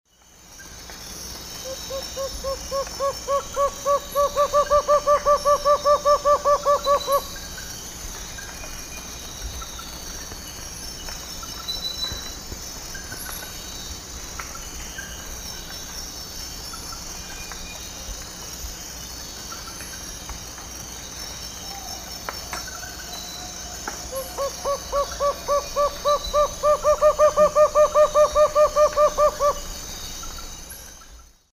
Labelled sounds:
Tawny-bellied Screech Owl (Megascops watsonii)
- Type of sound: shortsong
- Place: Sucumbíos: 'La Selva Jungle Lodge', n bank Río Napo, Ecuador
- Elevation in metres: 220